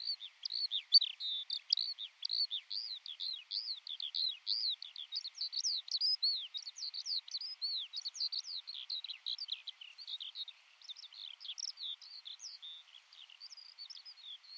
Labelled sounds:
Eurasian Skylark (Alauda arvensis)
- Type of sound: song